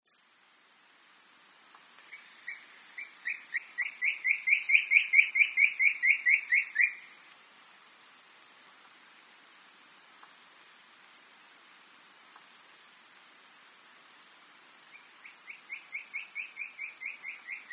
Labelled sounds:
Cocoa Woodcreeper (Xiphorhynchus susurrans)
- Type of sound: song
- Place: La Lupe, Nicaragua
- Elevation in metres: 0